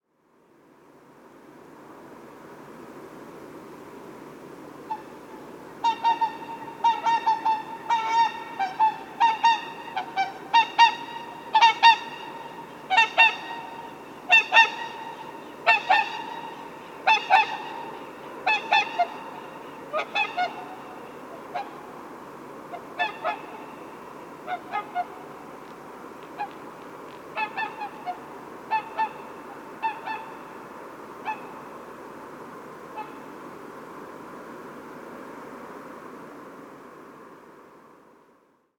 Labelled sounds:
Whooper Swan (Cygnus cygnus)
- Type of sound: nocturnal flight call
- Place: Nävekvarn, Nyköping Municipality, Södermanlands län, Sweden
- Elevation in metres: 40
- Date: 2021-03-27 00:39
- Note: NocMig. Recorded with Zoom H5, Telinga Parabola with Telinga Stereo Microphone 2019